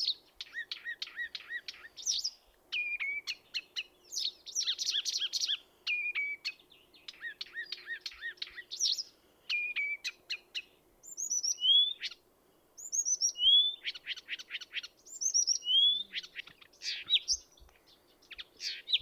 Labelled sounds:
Blyth's Reed Warbler (Acrocephalus dumetorum)
- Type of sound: song